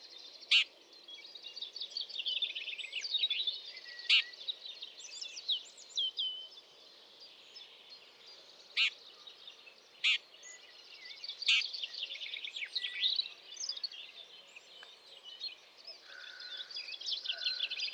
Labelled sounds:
Red-backed Shrike (Lanius collurio)